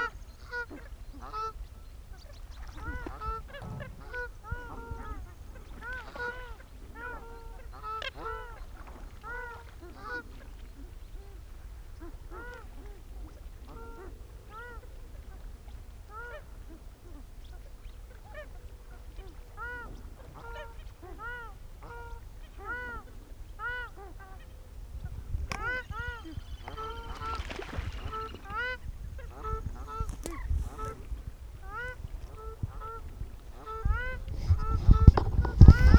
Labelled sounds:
South African Shelduck (Tadorna cana)
- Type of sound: call